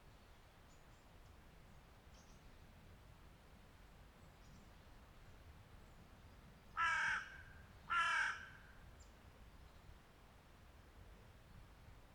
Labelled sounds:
Carrion Crow (Corvus corone)
- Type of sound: call